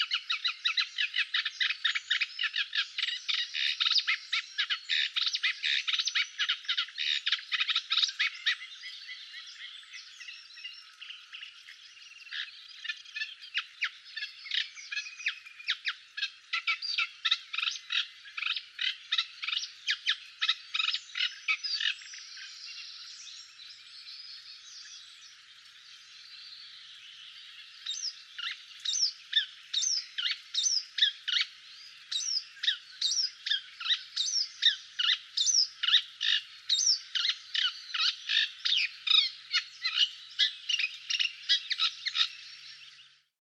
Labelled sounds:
Eurasian Reed Warbler (Acrocephalus scirpaceus)
- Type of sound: song